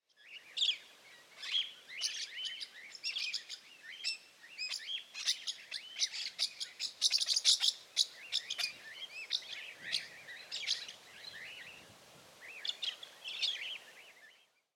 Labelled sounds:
Red-winged Parrot (Aprosmictus erythropterus)
- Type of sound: flight call
- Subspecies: erythropterus
- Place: Longreach, Queensland, Australia
- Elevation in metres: 190
- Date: 2014-03-27 16:00